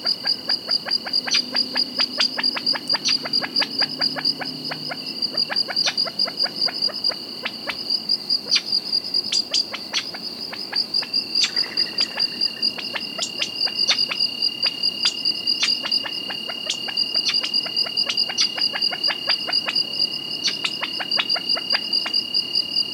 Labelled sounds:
California Quail (Callipepla californica)
- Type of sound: call